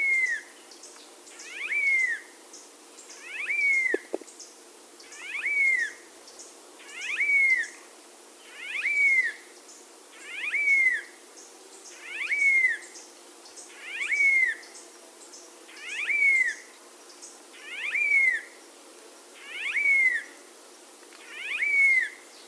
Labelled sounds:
Chestnut-sided Shrike-Vireo (Vireolanius melitophrys)
- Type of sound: song